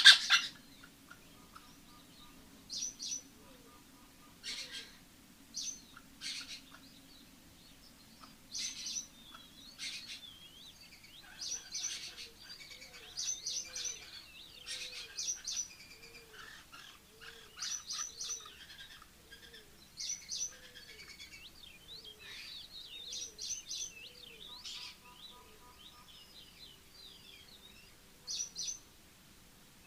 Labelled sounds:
Lesser Kestrel (Falco naumanni)